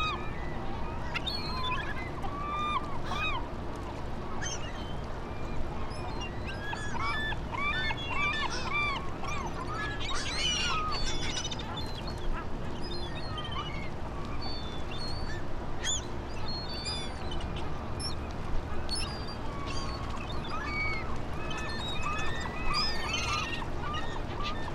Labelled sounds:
Short-billed Gull (Larus brachyrhynchus)
- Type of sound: call